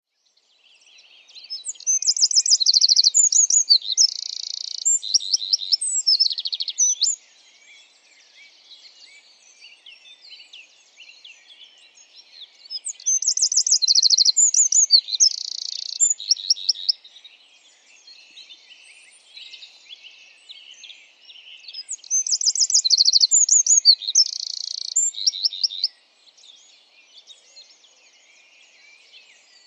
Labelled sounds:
Eurasian Wren (Troglodytes troglodytes)
- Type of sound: song
- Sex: male
- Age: adult
- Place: Paseo do Ameneiral, Bertamiráns, Ames, Galicia, Spain
- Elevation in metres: 30
- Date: 2023-03-21 07:00